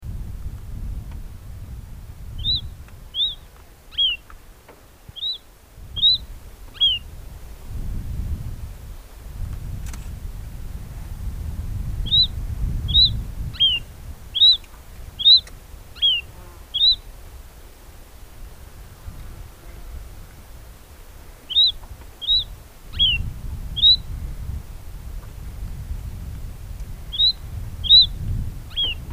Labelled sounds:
White-bridled Finch (Melanodera melanodera)
- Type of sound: song
- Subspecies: princetoniana
- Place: Pali Aike road, Chile
- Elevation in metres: 200
- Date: 2009-12-30 16:00